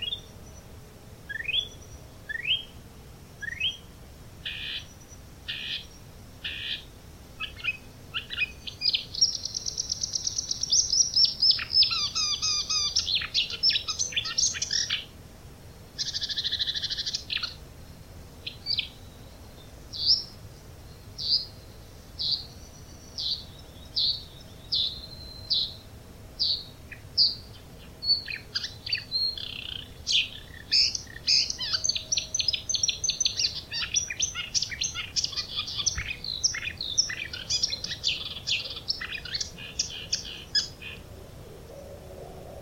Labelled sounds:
Marsh Warbler (Acrocephalus palustris)
- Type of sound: song